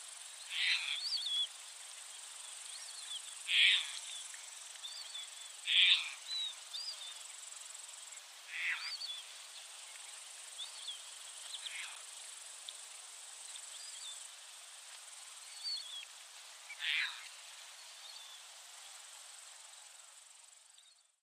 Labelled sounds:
Caspian Tern (Hydroprogne caspia)
- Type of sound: call